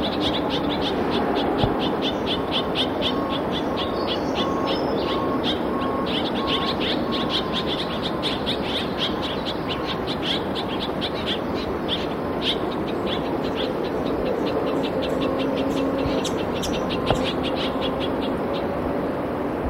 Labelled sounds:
Great Woodswallow (Artamus maximus)
- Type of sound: song